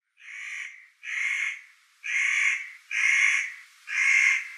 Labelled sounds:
Spotted Nutcracker (Nucifraga caryocatactes)
- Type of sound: call
- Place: Tingsryd Municipality, Kronobergs län, Sweden
- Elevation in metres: 0
- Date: 2022-08-07 08:00